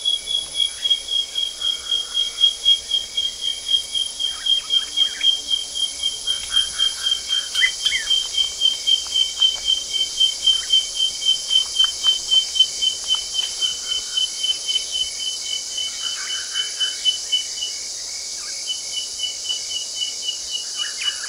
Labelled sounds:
Olive-green Camaroptera (Camaroptera chloronota)
- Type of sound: song